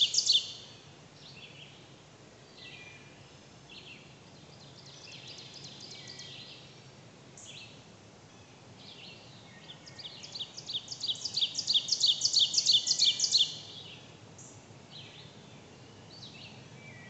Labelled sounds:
Ovenbird (Seiurus aurocapilla)
- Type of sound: song